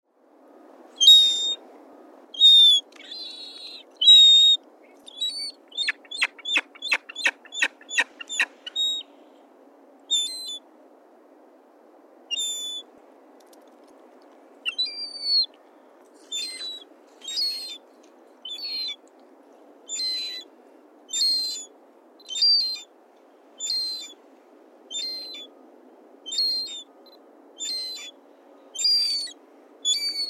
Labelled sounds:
European Herring Gull (Larus argentatus)
- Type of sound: begging call, call
- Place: Buitenhaven Scheveningen, Den Haag, ZH, Netherlands
- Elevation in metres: 5
- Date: 2014-09-01 11:35